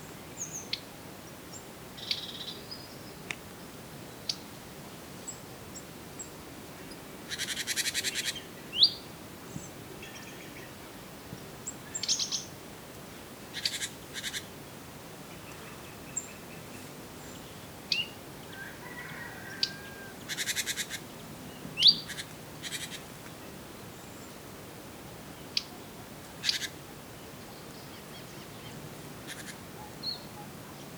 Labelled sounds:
Common Redstart (Phoenicurus phoenicurus)
- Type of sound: call